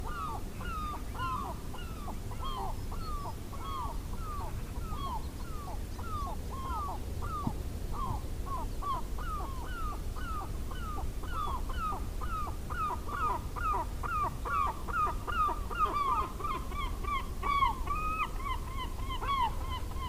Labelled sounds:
European Herring Gull (Larus argentatus)
- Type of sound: call
- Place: Nieuwvliet, Sluis, Zeeland, Netherlands
- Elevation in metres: 0
- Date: 2022-06-05 07:12